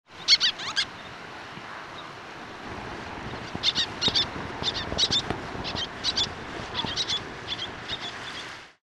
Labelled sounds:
Damara Tern (Sternula balaenarum)
- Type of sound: call
- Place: Walvisbay area, Namibia
- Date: 2016-11-07 17:00